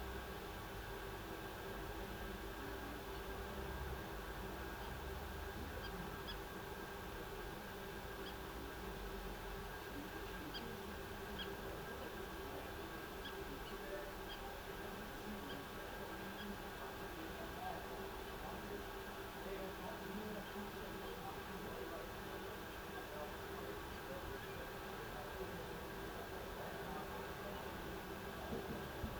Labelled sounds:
Common Tern (Sterna hirundo)
- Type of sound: nocturnal flight call
- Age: adult
- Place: Great Britain (near Ashton-in-Makerfield), Greater Manchester, England, United Kingdom
- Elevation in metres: 50
- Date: 2021-04-24 22:29
- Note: from unattended Olympus LS-P4 recorder in suburban garden